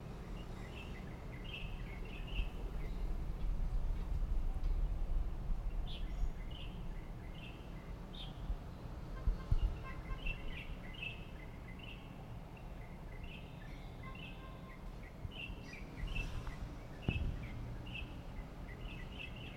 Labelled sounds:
Light-vented Bulbul (Pycnonotus sinensis)
- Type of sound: song
- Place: Zhongshan Art Park (near New Taipei), New Taipei City, Taiwan
- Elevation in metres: 0
- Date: 2022-06-30 05:18